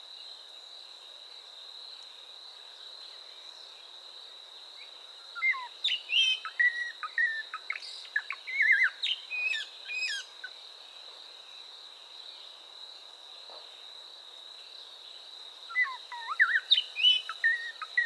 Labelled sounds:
Blue Mockingbird (Melanotis caerulescens)
- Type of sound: song